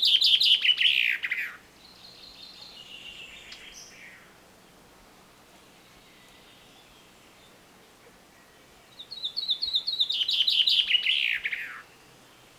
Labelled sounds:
Common Chaffinch (Fringilla coelebs)
- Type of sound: song